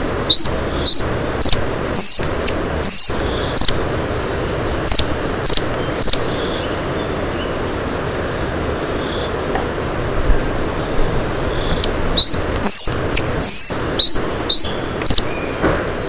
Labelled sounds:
Scaly-breasted Hummingbird (Phaeochroa cuvierii)
- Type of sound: song